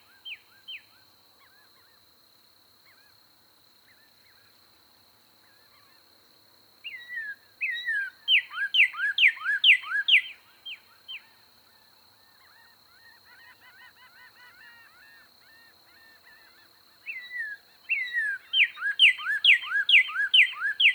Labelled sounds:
Northern Cardinal (Cardinalis cardinalis)